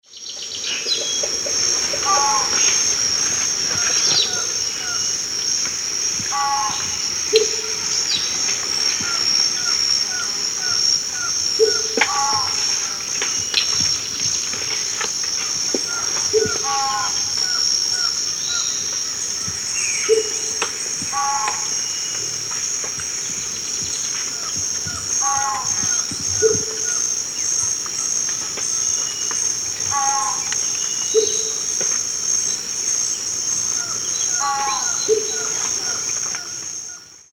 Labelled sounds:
Broad-billed Motmot (Electron platyrhynchum)
- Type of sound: song
- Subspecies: pyrrholaemum
- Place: Napo: El Para, E of Archidona, Ecuador
- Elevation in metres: 750
- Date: 2000-02-27 16:10